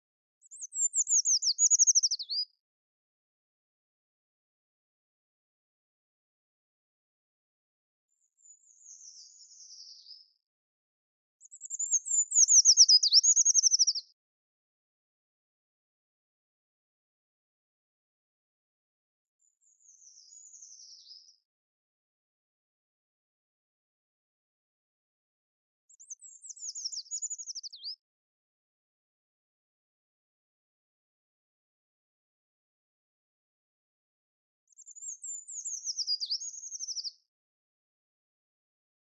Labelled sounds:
Eurasian Treecreeper (Certhia familiaris)
- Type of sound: song
- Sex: male
- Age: adult
- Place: Gmina Leszno (near Leszno), Powiat warszawski zachodni, mazowieckie, Poland
- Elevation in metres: 90
- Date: 2018-03-18 10:00